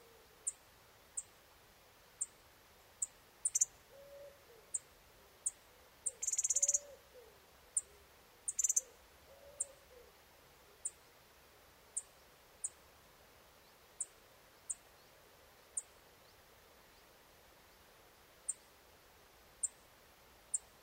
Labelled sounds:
Cirl Bunting (Emberiza cirlus)